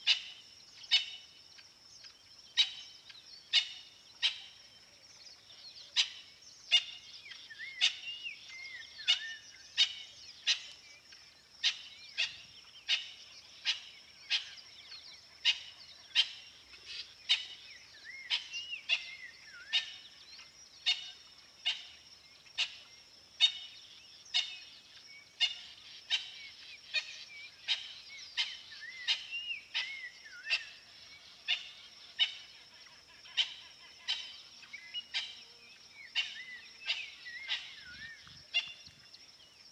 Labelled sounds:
Natal Spurfowl (Pternistis natalensis)
- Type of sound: call